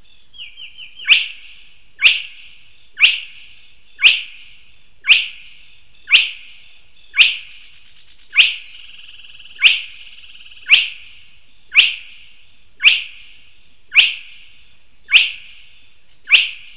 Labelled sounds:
Spotted Crake (Porzana porzana)
- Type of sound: song